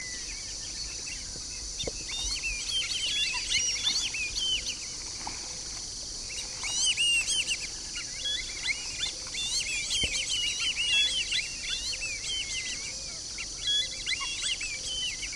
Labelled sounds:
Black-bellied Whistling Duck (Dendrocygna autumnalis)
- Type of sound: Call
- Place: Reserva Ecológica de Guapiaçu, RJ, Brazil
- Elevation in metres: 30
- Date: 2011-02-14 09:46